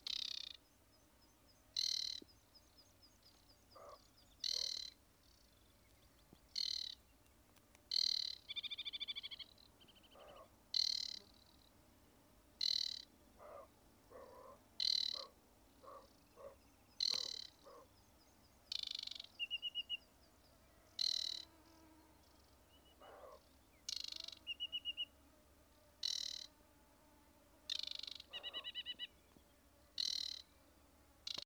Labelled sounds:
Aquatic Warbler (Acrocephalus paludicola)
- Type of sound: song